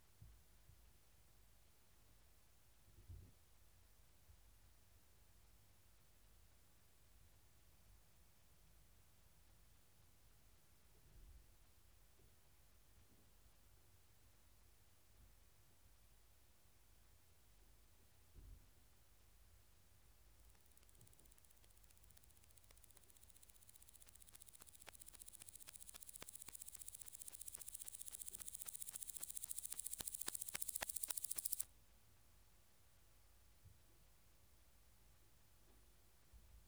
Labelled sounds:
Woodland Grasshopper (Omocestus rufipes)
- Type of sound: calling song